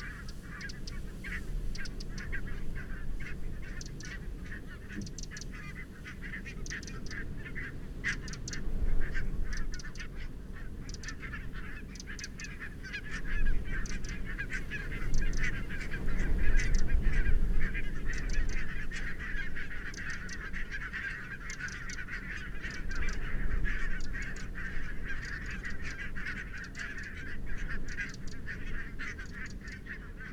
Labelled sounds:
Barnacle Goose (Branta leucopsis)